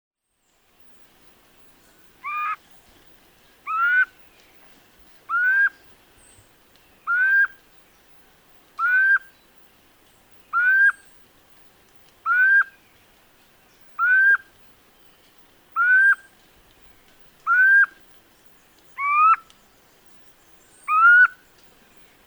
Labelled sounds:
White-faced Nunbird (Hapaloptila castanea)
- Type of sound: song
- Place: Tandayapa Pass, Pichincha, Ecuador
- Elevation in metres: 1900
- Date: 2012-02-16 8:15
- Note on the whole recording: Natural vocalization, bird detected singing spontaneously in ridge-top forest. Lots of flock activity in area at the time. Recorded from a distance of 10m!